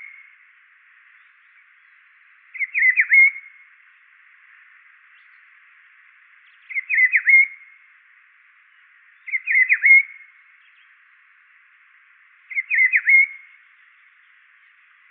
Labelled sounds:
Rufous-browed Peppershrike (Cyclarhis gujanensis)
- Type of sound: call